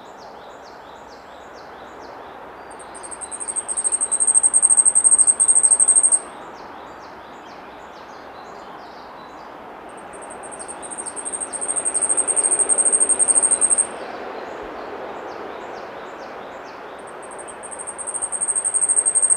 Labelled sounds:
Asian Stubtail (Urosphena squameiceps)
- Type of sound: song